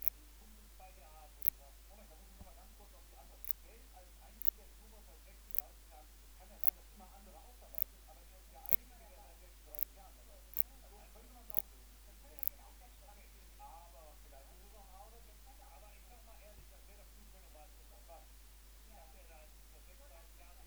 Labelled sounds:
Mediterranean Katydid (Phaneroptera nana)
- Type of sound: calling song